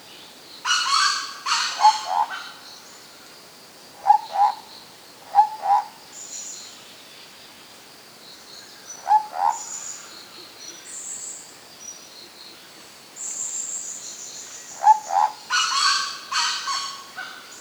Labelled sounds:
Indian Scimitar Babbler (Pomatorhinus horsfieldii)